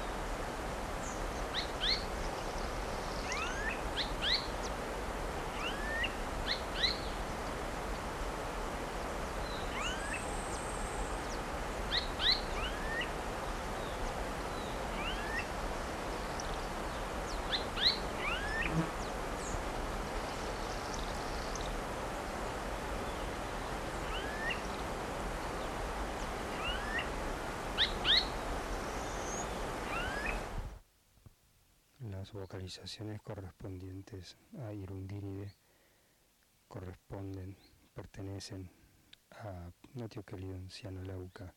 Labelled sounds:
Smooth-billed Ani (Crotophaga ani)